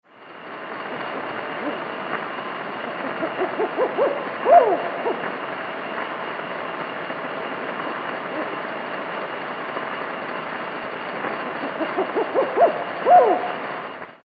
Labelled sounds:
Black-banded Owl (Strix huhula)
- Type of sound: song
- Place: Ka a guy Rorry, Caaguazu, Paraguay
- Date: 2002-11-27